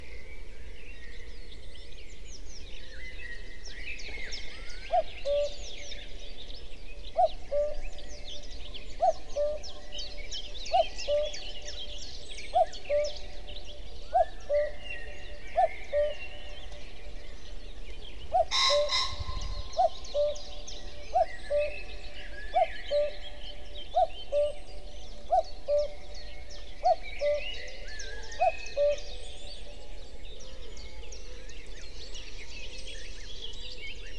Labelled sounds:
Common Cuckoo (Cuculus canorus)
- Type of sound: song
- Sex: male
- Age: adult
- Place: Bishops Wood, near Chipnall, Shropshire/Staffordshire, England, United Kingdom
- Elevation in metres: 140
- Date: 2021-05-03 06:00
- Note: Male typical song